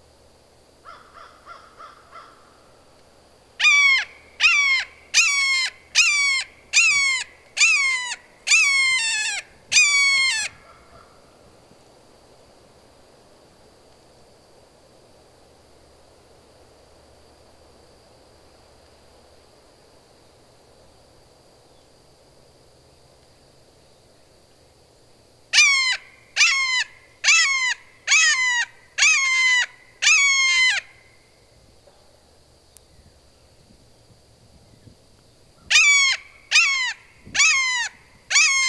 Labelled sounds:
Red-shouldered Hawk (Buteo lineatus)
- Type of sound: call